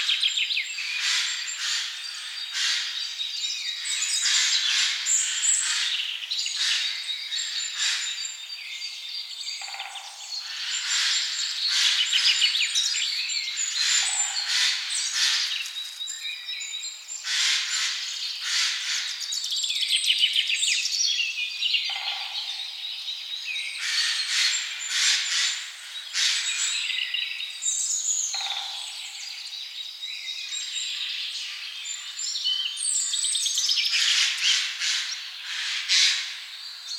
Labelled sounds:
Eurasian Jay (Garrulus glandarius)
- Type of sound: call